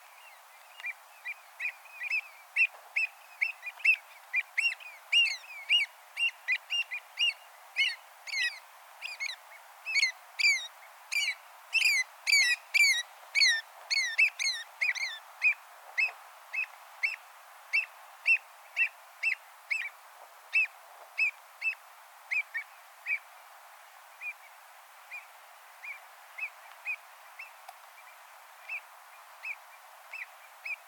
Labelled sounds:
Pied Avocet (Recurvirostra avosetta)
- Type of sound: alarm call, flight call
- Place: Fleury, Aude, Languedoc-Roussillon, France
- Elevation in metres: 0
- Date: 2015-05-24 08:30